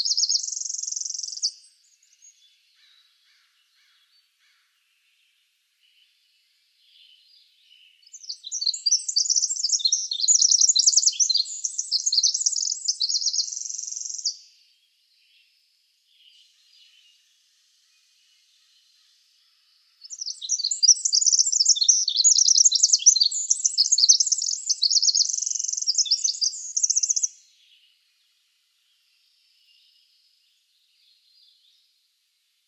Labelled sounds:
Pacific Wren (Troglodytes pacificus)
- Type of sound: song